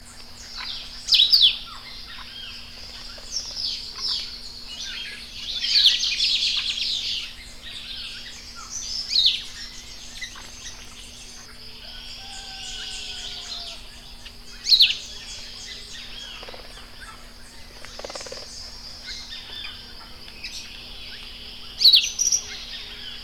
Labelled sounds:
Golden-fronted Greenlet (Pachysylvia aurantiifrons)
- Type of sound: song
- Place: Casa Maria, Carabobo, Venezuela
- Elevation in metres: 700
- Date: 2002-08-06 06:00
- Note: ID certainty 100%. (Archiv. tape 159 side B track 7 seq. A)